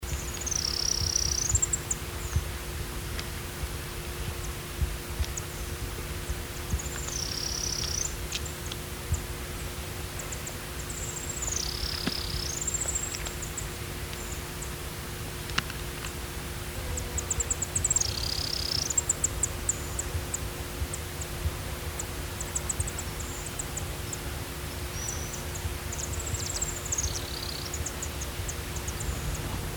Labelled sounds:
Cream-winged Cinclodes (Cinclodes albiventris)
- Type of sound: song
- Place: Salta: Finca El Candado, Argentina
- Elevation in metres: 2920
- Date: 2009-03-27 09:30
- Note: Tape ref. B 261-270